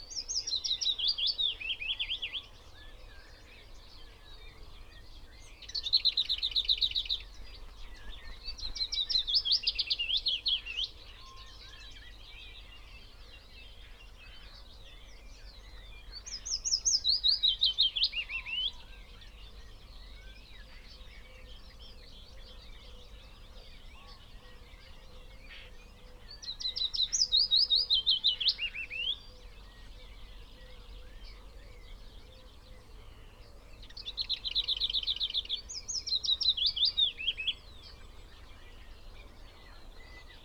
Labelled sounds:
Willow Warbler (Phylloscopus trochilus)
- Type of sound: song